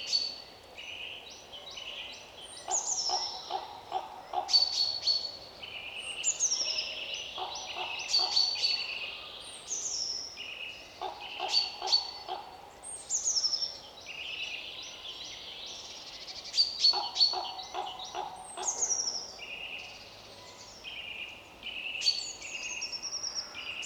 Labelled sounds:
Northern Raven (Corvus corax)